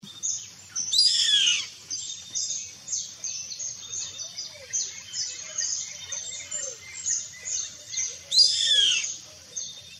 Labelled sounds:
Yellow-headed Caracara (Milvago chimachima)
- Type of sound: call
- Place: Rio Preto, Itanhaém, São Paulo, Brazil
- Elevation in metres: 20
- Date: 2016-12-07 06:00